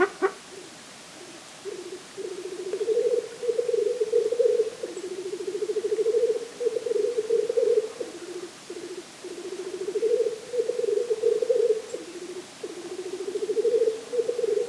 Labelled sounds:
Black Grouse (Lyrurus tetrix)
- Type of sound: song